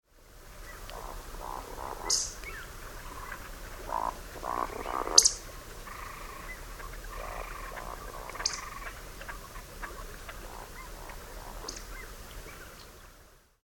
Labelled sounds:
Eurasian Woodcock (Scolopax rusticola)
- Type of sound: song
- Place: Östhammar, Uppsala län, Sweden
- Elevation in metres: 0
- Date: 2019-04-28 04:00